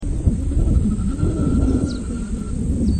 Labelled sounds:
South American Snipe (Gallinago paraguaiae)
- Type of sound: flight call
- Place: Banhado do Maçarico, Rio Grande, Rio Grande do Sul, Brazil
- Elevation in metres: 10
- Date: 2012-05-01 10:00
- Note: Aerial display in muddy sector at the margin of sawgrass marsh